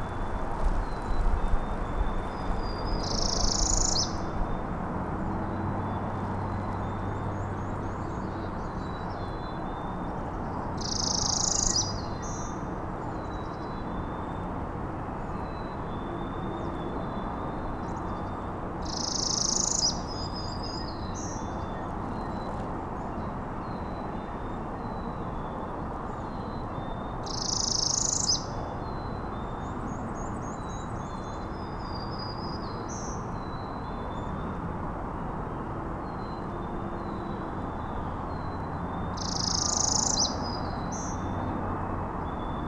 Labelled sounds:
Northern Parula (Setophaga americana)
- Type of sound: song